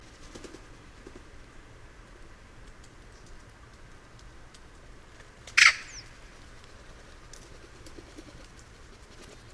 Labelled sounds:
Eurasian Magpie (Pica pica)
- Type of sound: flight call
- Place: Straumsbukta SNI, Norway
- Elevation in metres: 10
- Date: 2013-09-22 10:30
- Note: Two birds flying over, one calling